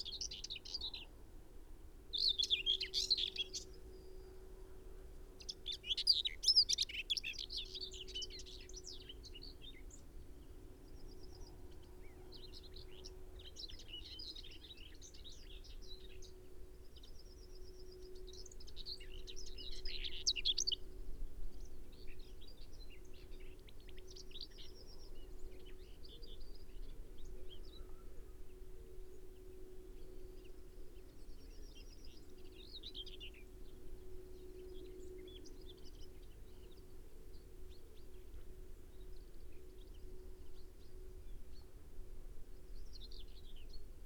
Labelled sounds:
Common Whitethroat (Curruca communis)
- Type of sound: song